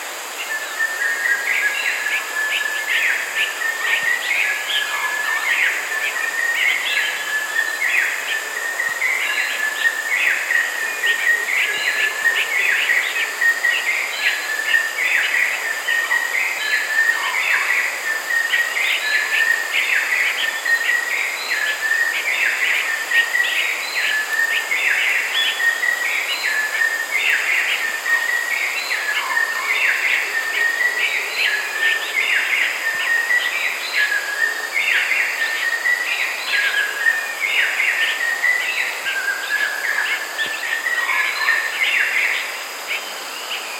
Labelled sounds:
Sri Lanka Spurfowl (Galloperdix bicalcarata)
- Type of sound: song
- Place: Kalawana (near Weddagala), Ratnapura, Sabaragamuwa Province, Sri Lanka
- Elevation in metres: 320
- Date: 2007-03-08 07:00
- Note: Along trail above Koskulana Ganga river